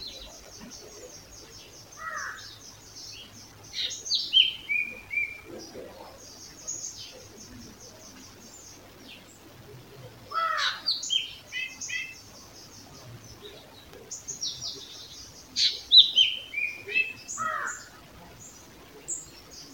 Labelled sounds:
Golden-fronted Leafbird (Chloropsis aurifrons)